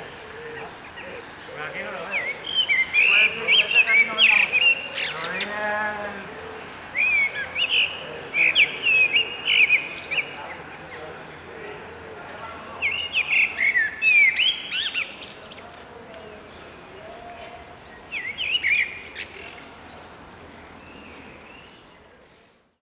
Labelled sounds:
Common Blackbird (Turdus merula)
- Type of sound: song